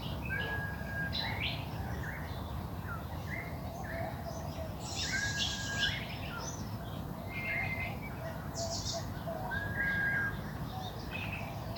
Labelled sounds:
Mangrove Robin (Peneothello pulverulenta)
- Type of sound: song
- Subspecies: alligator
- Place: Charles Darwin University, Darwin Municipality, Northern Territory, Australia
- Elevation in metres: 10
- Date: 2021-05-10 07:02